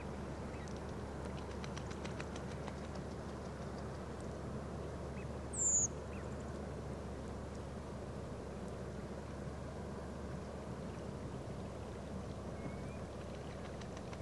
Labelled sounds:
Redwing (Turdus iliacus)
- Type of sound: flight call
- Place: Barleycove, County Cork, Ireland
- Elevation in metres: 0
- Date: 2022-12-16 08:00